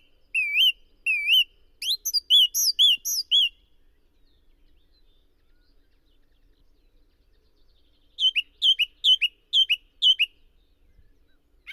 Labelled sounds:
Song Thrush (Turdus philomelos)
- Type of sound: song